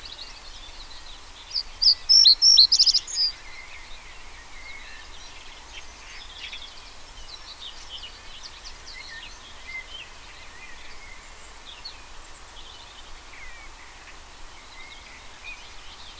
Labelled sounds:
Common Reed Bunting (Emberiza schoeniclus)
- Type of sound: song
- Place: Welwyn Hatfield (near Hatfield), Hertfordshire, England, United Kingdom
- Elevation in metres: 80
- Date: 2023-06-04 07:08